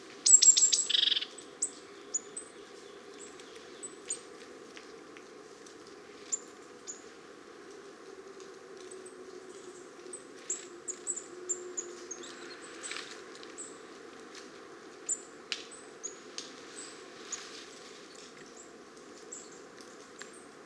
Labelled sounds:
Great Tit (Parus major)
- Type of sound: call, flight call
- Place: Place du Théâtre - Marche Saint-Romain (near Sèvres), Hauts-de-Seine, Île-de-France, France
- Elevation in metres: 50
- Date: 2020-11-07 08:30